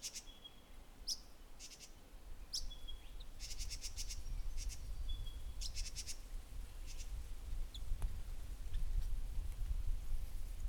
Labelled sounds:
Rockwarbler (Origma solitaria)
- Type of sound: call